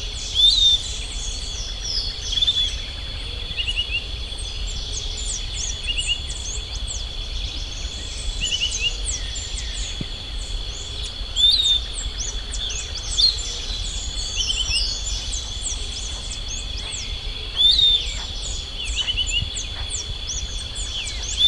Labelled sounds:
Piratic Flycatcher (Legatus leucophaius)
- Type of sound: song